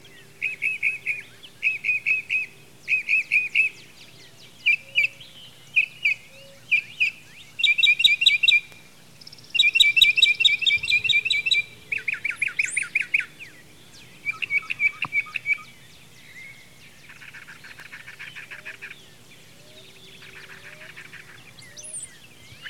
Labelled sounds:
Northern Mockingbird (Mimus polyglottos)
- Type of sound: song
- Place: Laguna Atascosa, TX, United States
- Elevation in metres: 0
- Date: 2000-06-11 08:00
- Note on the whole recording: ID certainty 100%. (Archiv. tape 105 side B track 28 seq. A)